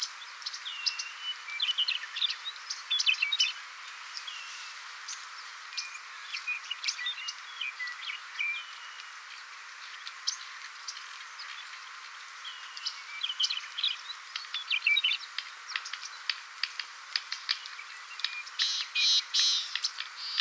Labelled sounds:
Western Meadowlark (Sturnella neglecta)
- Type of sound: song
- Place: Calipatria, Imperial County, California, United States
- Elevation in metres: -70
- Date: 2020-01-03 08:35